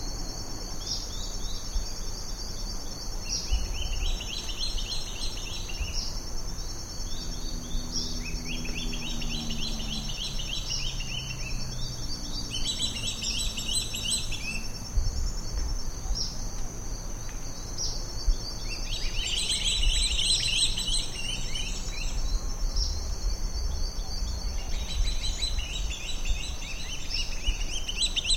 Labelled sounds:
Swallow-tailed Kite (Elanoides forficatus)
- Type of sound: calls-contact notes-song